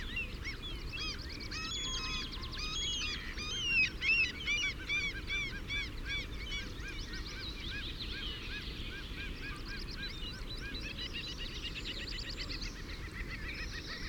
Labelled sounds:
Common Gull (Larus canus)